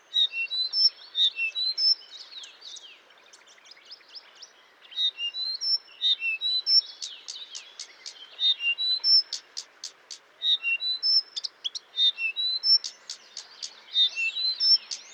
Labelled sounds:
Blyth's Reed Warbler (Acrocephalus dumetorum)
- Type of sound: song